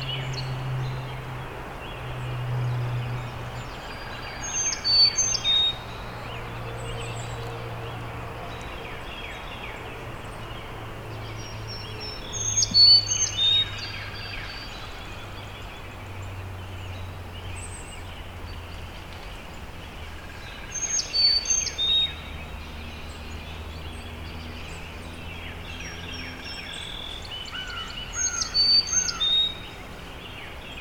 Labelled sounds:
Carolina Chickadee (Poecile carolinensis)